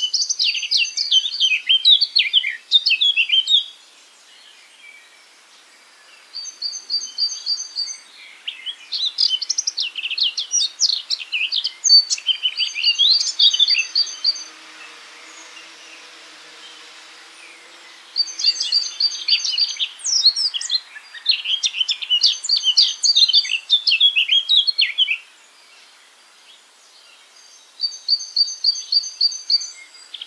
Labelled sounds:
Eurasian Blackcap (Sylvia atricapilla)
- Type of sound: song